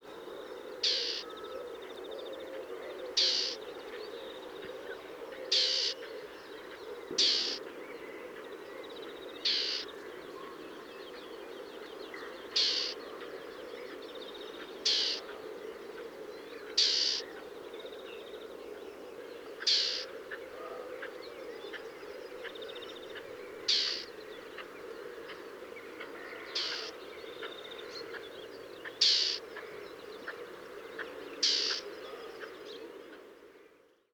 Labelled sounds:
Dartford Warbler (Curruca undata)
- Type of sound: alarm call
- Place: Kelling Heath, Norfolk, United Kingdom
- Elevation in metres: 30
- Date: 2013-07-04 05:13